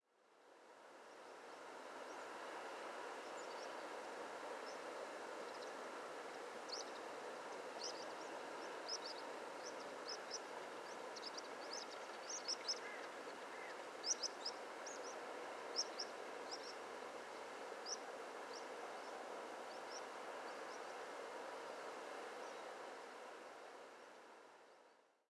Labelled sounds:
Meadow Pipit (Anthus pratensis)
- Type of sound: call, flight call
- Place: Landsort, Nynäshamn Municipality, Stockholms län, Sweden
- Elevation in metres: 10
- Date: 2022-09-01 07:00
- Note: Flight calls from passage migrant